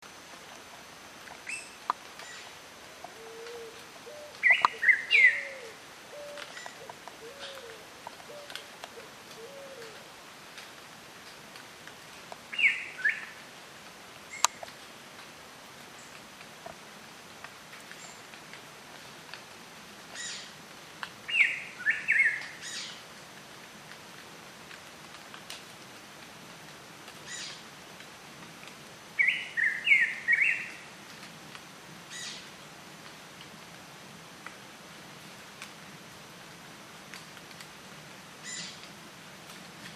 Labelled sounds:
Black-throated Grosbeak (Saltator fuliginosus)
- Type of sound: song
- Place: Borebi, São Paulo, Brazil
- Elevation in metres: 700
- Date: 2013-05-09 07:30